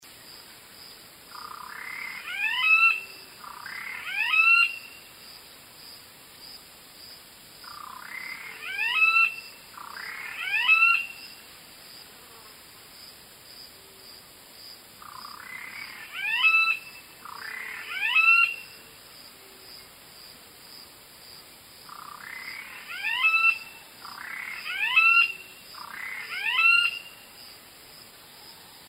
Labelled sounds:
Blackish Rail (Pardirallus nigricans)
- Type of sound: song
- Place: Jarinu, São Paulo, Brazil
- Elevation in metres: 800
- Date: 2014-12-08 16:30